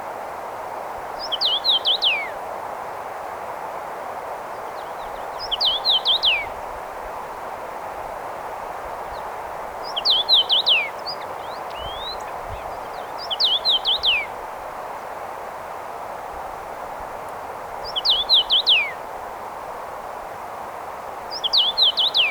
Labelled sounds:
Common Rosefinch (Carpodacus erythrinus)
- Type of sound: song